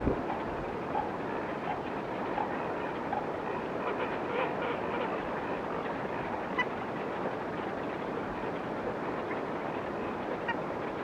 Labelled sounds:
American Coot (Fulica americana)
- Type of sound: call
- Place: Lake Patagonia, Santa Cruz County, Arizona, United States
- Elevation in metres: 1200
- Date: 2018-03-01 18:13